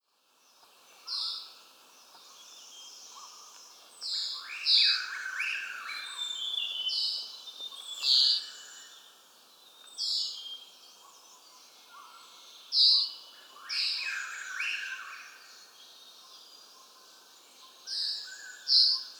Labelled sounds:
Spotted Forktail (Enicurus maculatus)
- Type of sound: call
- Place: Lalitpur (near Godawari), Bagmati, Central Development Region, Nepal
- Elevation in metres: 1775
- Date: 2023-03-26 07:36
- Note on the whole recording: Three individuals present along the road